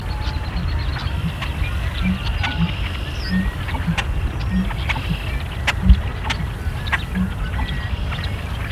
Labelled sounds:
American Bittern (Botaurus lentiginosus)
- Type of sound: song
- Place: Cheyenne Bottoms, KA, United States
- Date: 1998-04-08 07:00
- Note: ID certainty 100%. (Archiv. tape 72 side A track 3 seq. B)